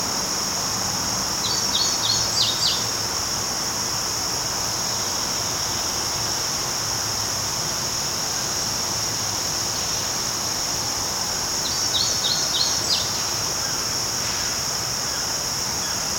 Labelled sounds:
Indigo Bunting (Passerina cyanea)
- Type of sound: subsong
- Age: juvenile
- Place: Ernest Oros Nature Preserve, Avenel, New Jersey, United States
- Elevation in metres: 0
- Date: 2020-08-01 08:00
- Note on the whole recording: Native wildflowers and grasses